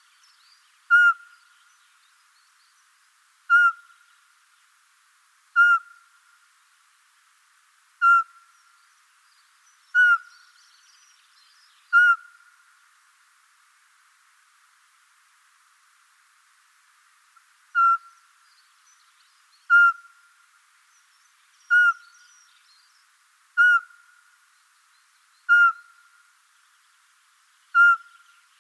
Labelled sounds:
Eurasian Pygmy Owl (Glaucidium passerinum)
- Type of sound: song